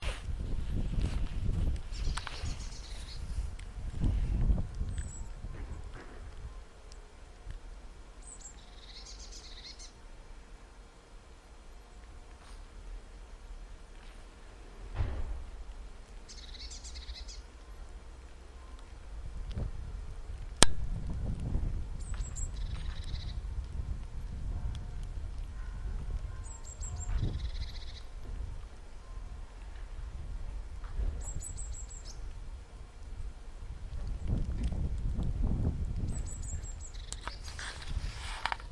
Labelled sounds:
Eurasian Blue Tit (Cyanistes caeruleus)
- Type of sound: alarm call, call
- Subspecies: caeruleus
- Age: adult
- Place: Gmina Kęty (near Kęty), Powiat oświęcimski, Małopolskie, Poland
- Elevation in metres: 280
- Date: 2022-01-22 14:25